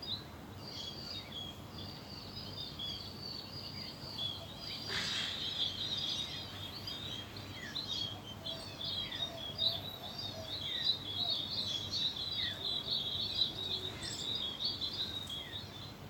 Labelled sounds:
Chestnut-breasted Mannikin (Lonchura castaneothorax)
- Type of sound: song